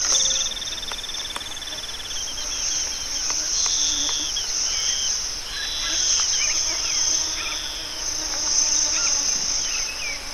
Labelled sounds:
Ocellated Crake (Micropygia schomburgkii)
- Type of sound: call, song
- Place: Gran Sabana southern side, Bolivar, Venezuela
- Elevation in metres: 800
- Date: 2002-07-28 08:00
- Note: ID certainty 100%. (Archiv. tape 155 side A track 23 seq. B)